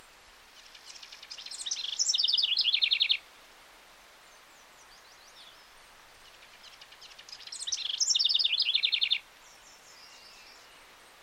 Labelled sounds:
House Wren (Troglodytes aedon)
- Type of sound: song
- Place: 3 km south of Fishing Lake, SK, Canada
- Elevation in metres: 550
- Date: 2015-06-29 15:31
- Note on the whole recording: Recorded using a Sennheiser ME66 /K6 mic and a Olympus LS-14 recorder. Modifications: HPF900 @ 6dB roll-off Same individual as XC278237, XC278238. XC278239